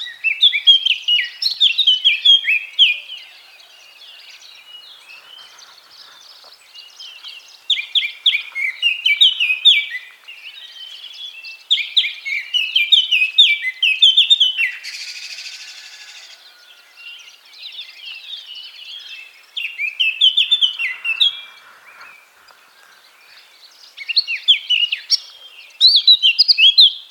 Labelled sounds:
Eurasian Blackcap (Sylvia atricapilla)
- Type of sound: song